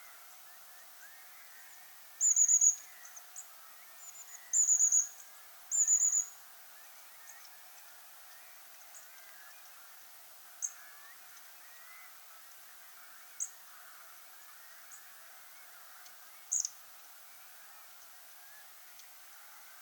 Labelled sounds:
Long-tailed Tit (Aegithalos caudatus)
- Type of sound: call
- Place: Tacumshin Lake (East End), County Wexford, Ireland
- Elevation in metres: 0
- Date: 2024-01-13 08:00